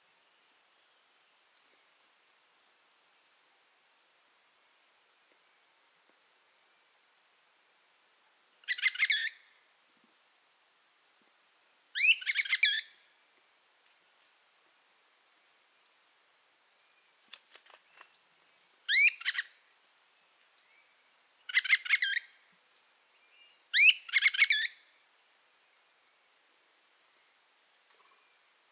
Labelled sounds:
Nutting's Flycatcher (Myiarchus nuttingi)
- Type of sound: call